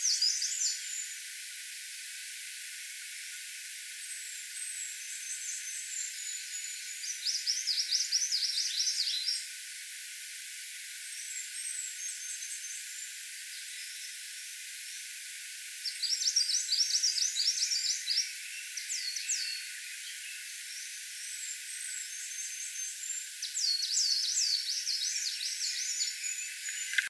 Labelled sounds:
Hartert's Leaf Warbler (Phylloscopus goodsoni)
- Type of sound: song